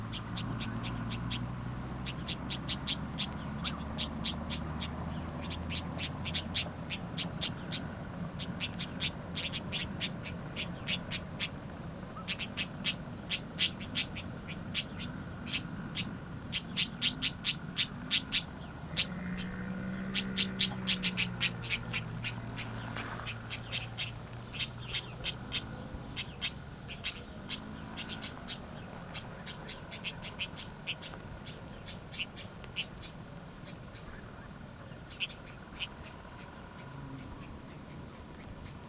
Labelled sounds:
Fulvous Babbler (Argya fulva)
- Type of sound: call
- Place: Errachidia Province, Drâa-Tafilalet, Morocco
- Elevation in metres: 750
- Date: 2014-03-24 13:35